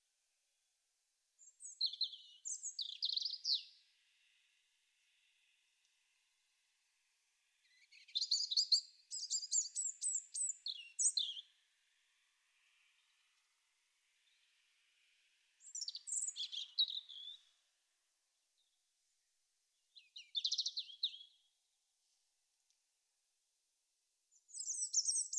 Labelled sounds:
European Robin (Erithacus rubecula)
- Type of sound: song